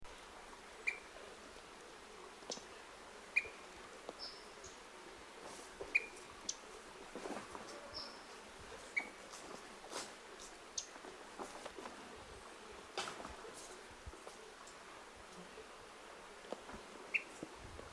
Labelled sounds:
Ash-throated Flycatcher (Myiarchus cinerascens)
- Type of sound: call
- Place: Reserva Monte Mojino, Sonora, Mexico
- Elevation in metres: 320
- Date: 2013-12-16 09:30
- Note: Calling from steep rocky drainage